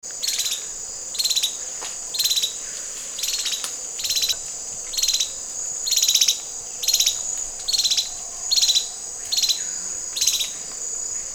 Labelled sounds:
Black-faced Antbird (Myrmoborus myotherinus)
- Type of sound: alarme
- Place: Trilha Mata da Lagoa - Carajás, Parauapebas-PA, Pará, Brazil
- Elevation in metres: 680
- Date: 2017-04-05 16:35
- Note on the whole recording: remarks:Macho adulto; habitat:Amazônia - Centro Xingu; recorder:Sony PCM-M10; microphone:Sennheiser ME-066; volume setting:6.; weather:Ensolarado